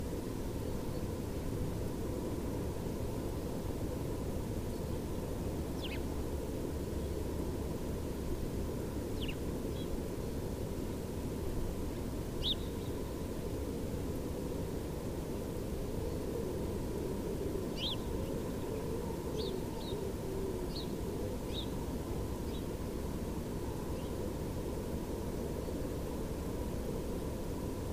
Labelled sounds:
House Sparrow (Passer domesticus)
- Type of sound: call
- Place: Roosendaal, Roosendaal, Noord-Brabant, Netherlands
- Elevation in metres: 10
- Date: 2020-09-06 08:53